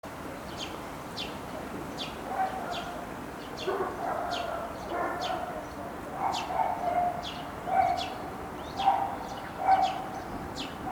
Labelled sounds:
Eurasian Tree Sparrow (Passer montanus)
- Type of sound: call
- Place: Tashkent, Tashkent Province, Uzbekistan
- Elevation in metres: 440
- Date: 2014-05-06 06:30